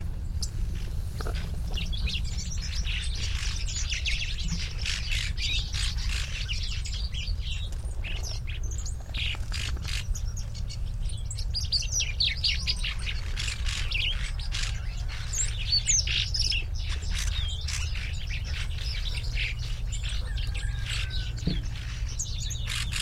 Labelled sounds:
Lark Sparrow (Chondestes grammacus)
- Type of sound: song
- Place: Los gonzales, San Miguel Allende mexico, Mexico
- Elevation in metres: 2000
- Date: 2015-11-07 08:00